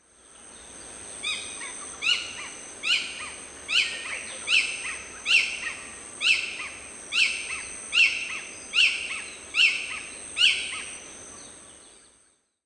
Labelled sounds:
Pacific Baza (Aviceda subcristata)
- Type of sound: call
- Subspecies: subcristata
- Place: Stewart Creek Valley, Queensland, Australia
- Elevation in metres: 20
- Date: 2013-11-21 07:30